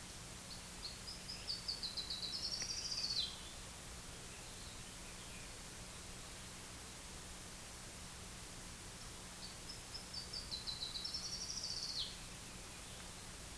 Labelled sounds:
Black-crested Warbler (Myiothlypis nigrocristata)
- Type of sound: song